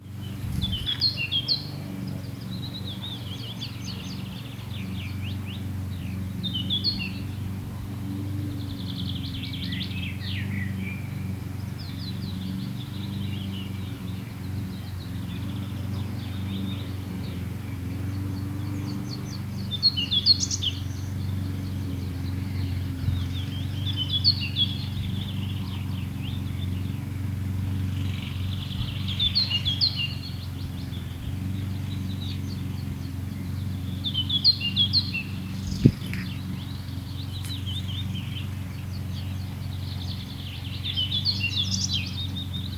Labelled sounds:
Common Whitethroat (Curruca communis)
- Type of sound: aberrant, song
- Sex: male
- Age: adult
- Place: Turku, Åbo, Southwest Finland, Finland
- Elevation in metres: 10
- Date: 2020-05-26 14:30
- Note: Aberrant song type, I have not heard this kind of Greater Whitethroat before. Sang there for several days, presumably breeding there. The song was similar everytime I heard it. Bird seen well